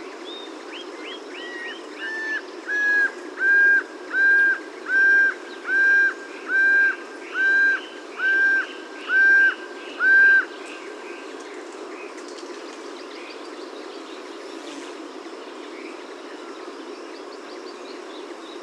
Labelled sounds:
Laughing Falcon (Herpetotheres cachinnans)
- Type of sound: song